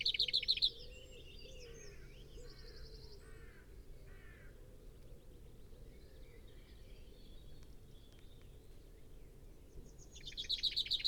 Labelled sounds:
Lesser Whitethroat (Curruca curruca)
- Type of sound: song